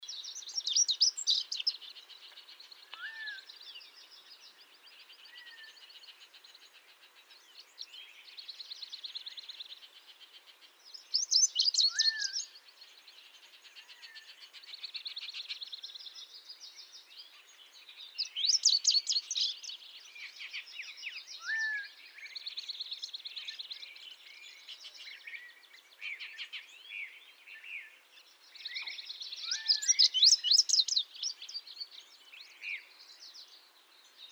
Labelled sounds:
Lazuli Bunting (Passerina amoena)
- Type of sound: song
- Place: Portal, Arizona, United States
- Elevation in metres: 1400
- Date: 2015-05-08 05:15
- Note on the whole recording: singing softly from down inside mesquites at dawn; migrant